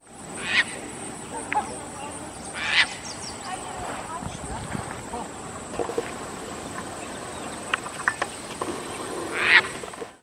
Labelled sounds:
Caspian Tern (Hydroprogne caspia)
- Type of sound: call
- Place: Peace Valley Park, Bucks County, Pennsylvania, United States
- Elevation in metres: 100
- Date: 2015-07-27 16:37